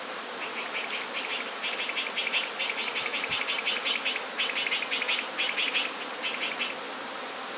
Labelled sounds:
Bewick's Wren (Thryomanes bewickii)
- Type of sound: call
- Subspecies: eremophilus
- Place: Bill Williams River NWR, Mohave County, Arizona, United States
- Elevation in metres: 150
- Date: 2014-04-12 07:40
- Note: Part of a longer cut (which includes XC289018 and XC289020 ). High pass filter ran and amplified. Edge of a tamarisk/cottonwood/willow area with a mesquite edge